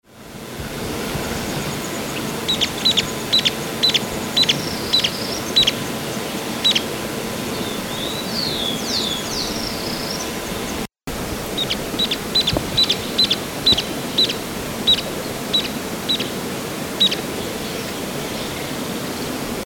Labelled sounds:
D'Orbigny's Chat-Tyrant (Ochthoeca oenanthoides)
- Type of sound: call
- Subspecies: oenanthoides
- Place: La Rioja: near Tres Piedras, Serranías del Famatina, Argentina
- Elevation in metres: 3140
- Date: 2019-11-03 06:20